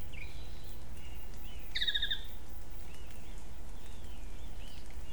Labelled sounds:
Magellanic Tapaculo (Scytalopus magellanicus)
- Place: Estancilla, Valdivia, Chile
- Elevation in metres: 10
- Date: 2024-02-02 08:00